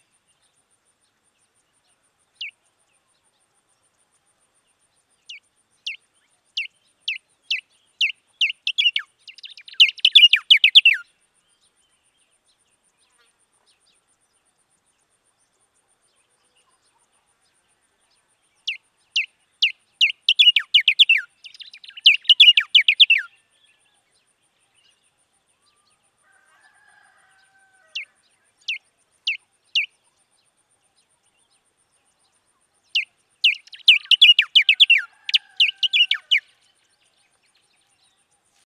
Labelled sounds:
Moustached Grass Warbler (Melocichla mentalis)
- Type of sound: song